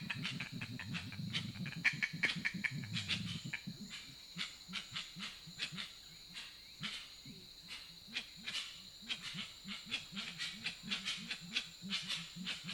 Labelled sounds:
Grey-winged Trumpeter (Psophia crepitans)